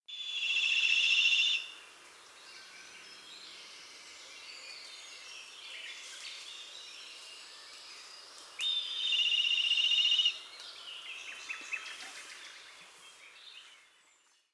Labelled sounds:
Black Kite (Milvus migrans)
- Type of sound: call
- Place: Moirans, France
- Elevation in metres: 200
- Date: 2002-01-04